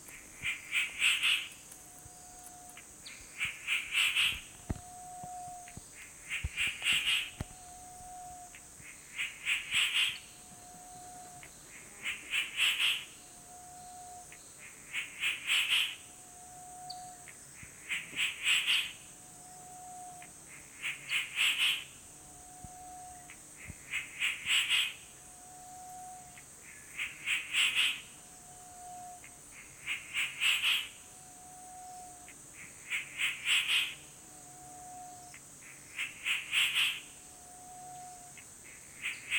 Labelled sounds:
Lowland Sooty Boubou (Laniarius leucorhynchus)